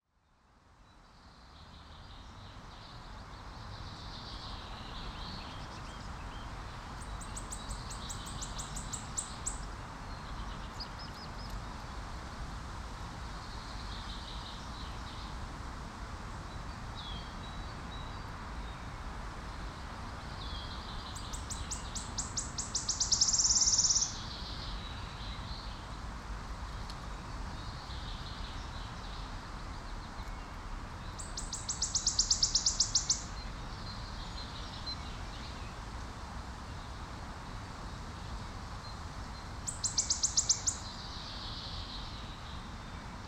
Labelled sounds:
Wood Warbler (Phylloscopus sibilatrix)
- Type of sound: call, song, subsong
- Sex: female, male
- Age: adult
- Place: Jakobsberg, Järfälla Municipality, Stockholms län, Sweden
- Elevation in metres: 30
- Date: 2022-05-14 12:30
- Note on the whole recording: Long binaural recording of Wood Warbler pair on territory, calls and song